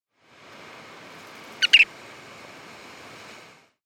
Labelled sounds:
Ruddy Turnstone (Arenaria interpres)
- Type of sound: flight call
- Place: Cocoa Beach, beach shoreline, Brevard County, Florida, United States
- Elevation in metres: 0
- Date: 2014-04-24 07:36